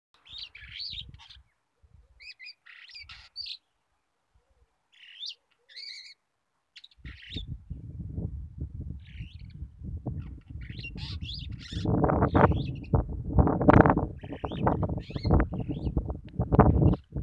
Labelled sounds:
Superb Starling (Lamprotornis superbus)
- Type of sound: song
- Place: tawi conservancy, amboseli, Kenya
- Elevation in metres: 1200
- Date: 2017-08-01 16:46
- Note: one of the two birds seen singing on a fence post